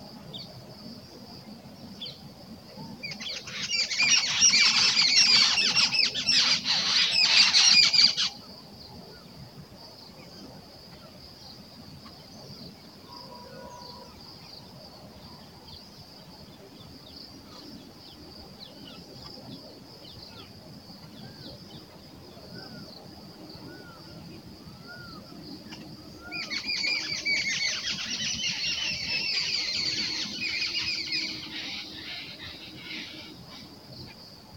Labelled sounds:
Jungle Babbler (Argya striata)